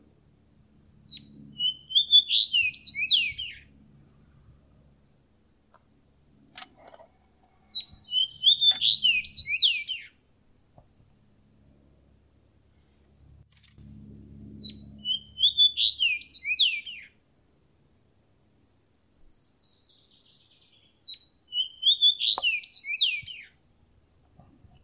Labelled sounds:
Red Fox Sparrow (Passerella iliaca)
- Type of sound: song
- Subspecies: zaboria
- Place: Elmendorf Air Force Base, Anchorage, Alaska, United States
- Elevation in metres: 60
- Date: 2017-05-27 09:20
- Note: zaboria 2 in photos